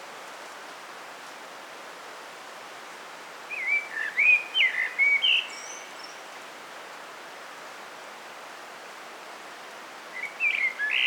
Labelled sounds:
Common Blackbird (Turdus merula)
- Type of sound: song